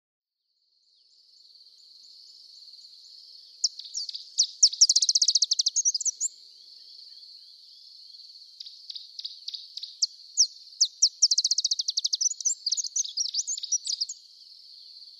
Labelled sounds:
Purple-banded Sunbird (Cinnyris bifasciatus)
- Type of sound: song
- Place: Muzi Pan, Kwazulu-Natal, South Africa
- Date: 2014-11-03 06:00